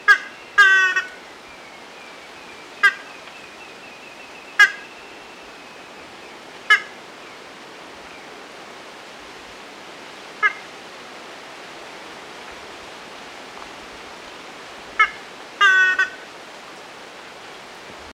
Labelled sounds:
Sharp-tailed Ibis (Cercibis oxycerca)
- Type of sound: call